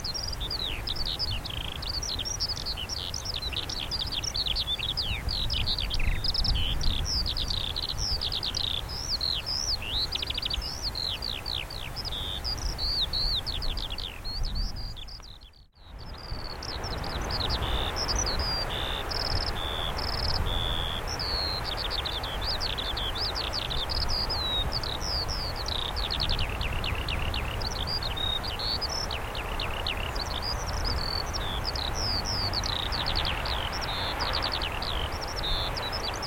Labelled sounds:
Eurasian Skylark (Alauda arvensis)
- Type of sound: song